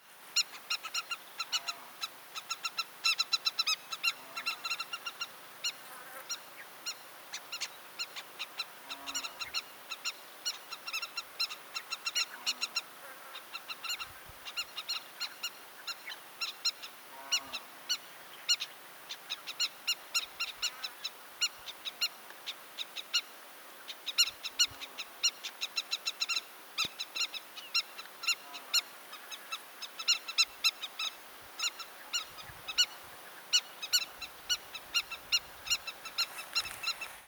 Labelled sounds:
River Lapwing (Vanellus duvaucelii)
- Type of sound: alarm call
- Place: Ban Xènouan, Songkhone, Savannakhet Province, Laos
- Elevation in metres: 110
- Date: 2024-03-16 09:15
- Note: Pair near breeding site, warning; possibly same pair as XC883931